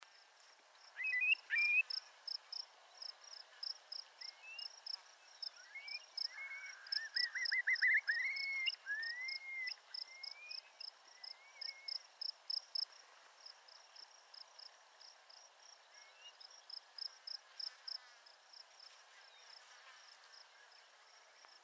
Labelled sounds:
Long-billed Curlew (Numenius americanus)
- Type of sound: call
- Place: Clover Valley, Elko County, Nevada, United States
- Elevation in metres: 1700
- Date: 2018-06-12 10:49